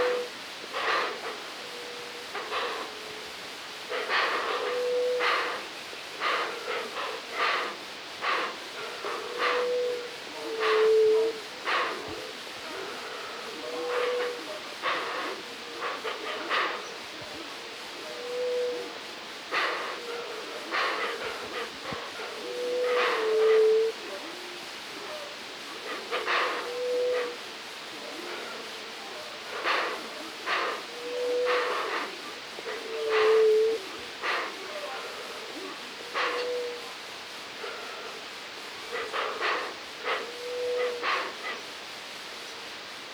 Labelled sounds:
Hoatzin (Opisthocomus hoazin)
- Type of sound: call